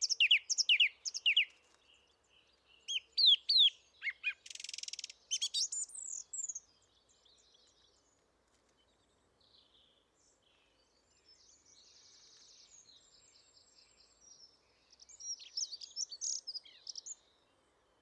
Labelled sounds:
Song Thrush (Turdus philomelos)